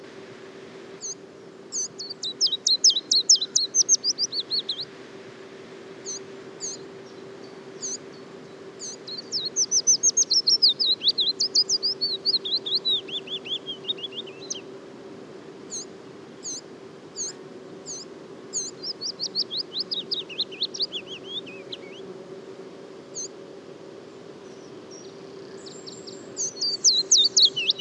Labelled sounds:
Willow Warbler (Phylloscopus trochilus)
- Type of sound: aberrant, song
- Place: Ireland (near Mallow), Cork, County Cork, Ireland
- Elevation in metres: 60
- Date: 2021-06-27 16:00
- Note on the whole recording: Mixed singer willow warbler/chiffchaff song. Bird appeared as a standard willow warbler in the field, as is usually the case with such mixed singers